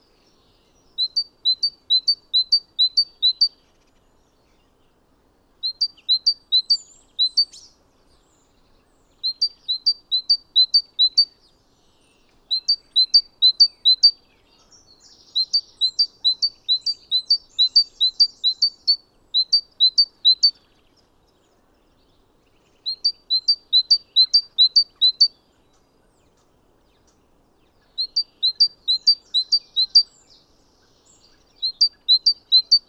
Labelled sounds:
Great Tit (Parus major)
- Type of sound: song
- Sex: male
- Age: adult
- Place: Ploërmel, Morbihan, Bretagne, France
- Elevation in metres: 50
- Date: 2020-03-07 18:30
- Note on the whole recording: Recording with Wildtronics parabol + tascam dr 05 nomalized 1db